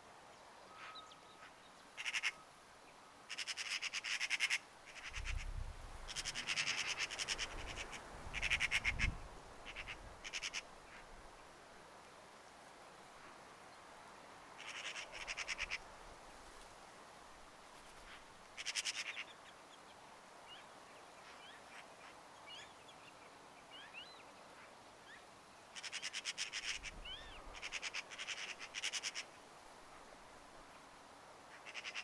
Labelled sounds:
Eurasian Magpie (Pica pica)
- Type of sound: call